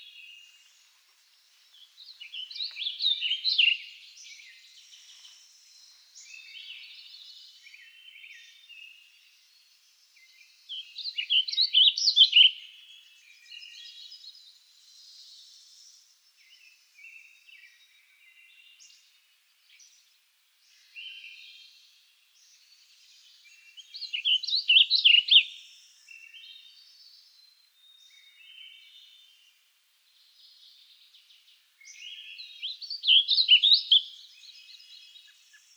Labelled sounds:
Warbling Vireo (Vireo gilvus)
- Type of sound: song